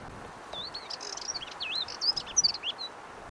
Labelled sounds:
Spectacled Warbler (Curruca conspicillata)
- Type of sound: song
- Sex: male
- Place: Saintes-Maries-de-la-Mer, Bouches-du-Rhone, Provence-Alpes-Côte d'Azur, France
- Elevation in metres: 0
- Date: 2022-05-26 18:30